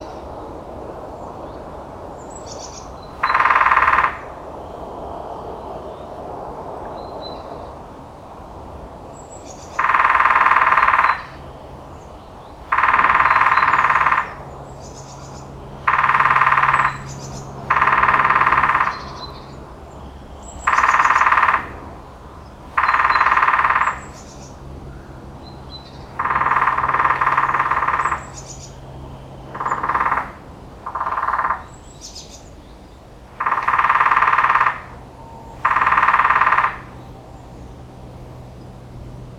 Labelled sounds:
Lesser Spotted Woodpecker (Dryobates minor)
- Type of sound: drumming
- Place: Verdalsora, Verdal, Nord-Trøndelag, Norway
- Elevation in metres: 0
- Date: 2015-03-15 07:00